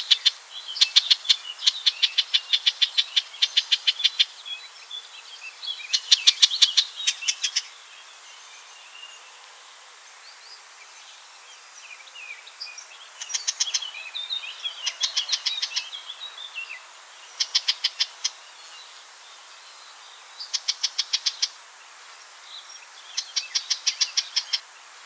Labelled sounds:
Red-backed Shrike (Lanius collurio)